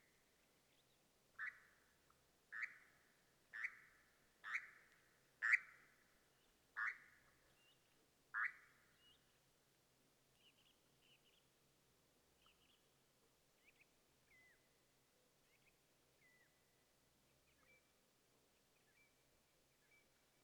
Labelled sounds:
European Nightjar (Caprimulgus europaeus)